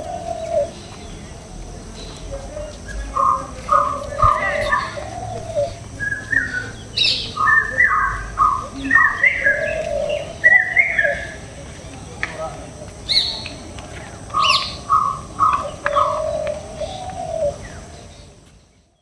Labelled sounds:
Jungle Owlet (Glaucidium radiatum)
- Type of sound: call